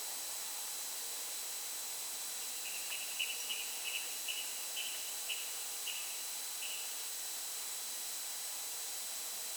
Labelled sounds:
Water Rail (Rallus aquaticus)
- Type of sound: nocturnal flight call
- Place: Hov, Uppsala län, Sweden
- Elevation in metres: 30
- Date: 2021-05-13 01:37